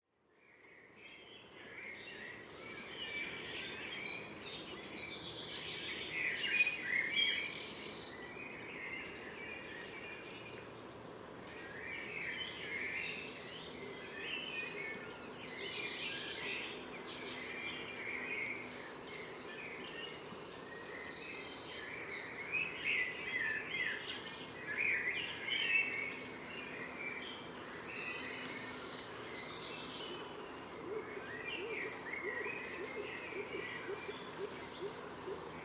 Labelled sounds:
Spotted Flycatcher (Muscicapa striata)
- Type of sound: song
- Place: Rosendals slott, brofästet, Sweden
- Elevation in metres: 20
- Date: 2021-06-06 09:00